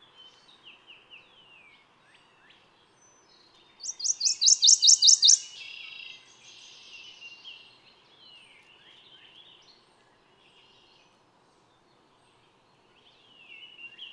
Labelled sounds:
Prothonotary Warbler (Protonotaria citrea)